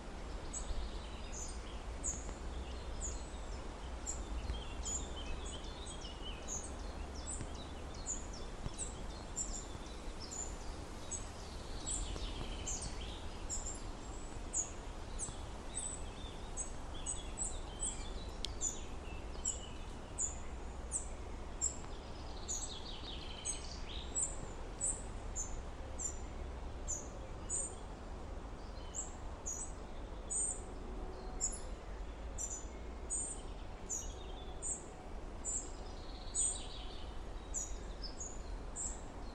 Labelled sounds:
Spotted Flycatcher (Muscicapa striata)
- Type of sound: call